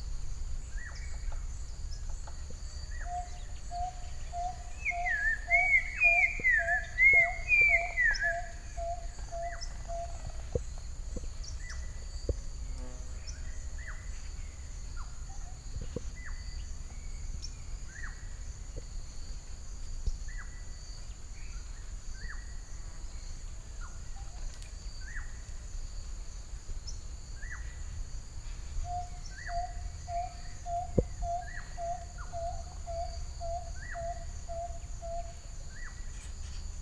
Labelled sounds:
Miombo Pied Barbet (Tricholaema frontata)
- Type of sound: song